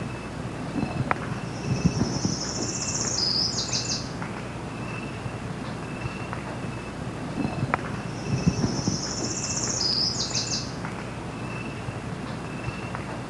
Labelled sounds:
Tropical Parula (Setophaga pitiayumi)
- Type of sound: song
- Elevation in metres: 2034
- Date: 2008-06-10 06:00